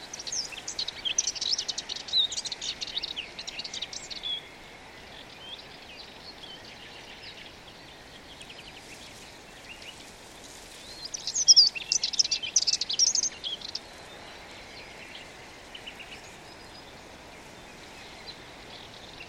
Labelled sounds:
Eastern Subalpine Warbler (Curruca cantillans)
- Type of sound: song